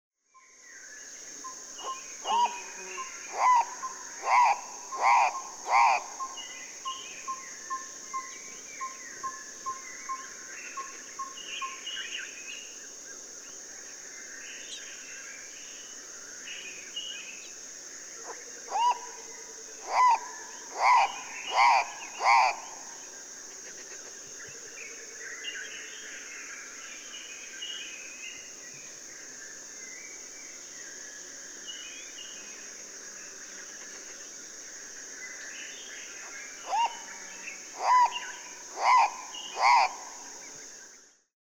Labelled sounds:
Schalow's Turaco (Tauraco schalowi)
- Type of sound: song
- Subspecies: schalowi
- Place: Mad Man's crossing, Jimbe drainage, North-western province, Zambia
- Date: 2019-09-22 06:00